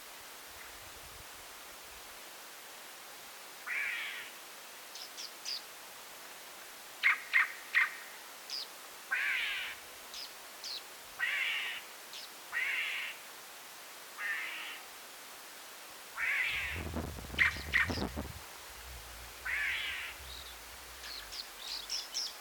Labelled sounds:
Solitary Cacique (Cacicus solitarius)
- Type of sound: call
- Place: near entrance Missiones ), Cordillera, Santa Cruz Department, Bolivia
- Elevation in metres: 440
- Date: 2022-05-27 07:47